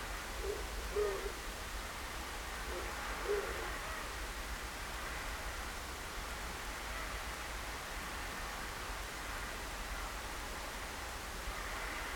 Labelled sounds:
Ural Owl (Strix uralensis)
- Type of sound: song